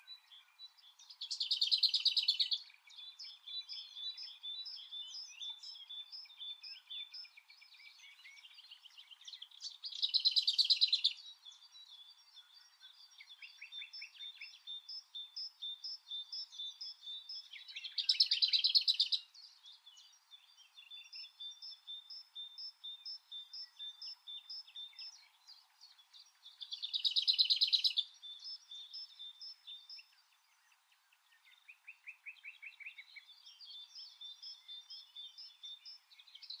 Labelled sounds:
Lesser Whitethroat (Curruca curruca)
- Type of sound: song
- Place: Dahme-Spreewald (near Heidesee), Brandenburg, Germany
- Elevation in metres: 40
- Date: 2023-05-05 05:46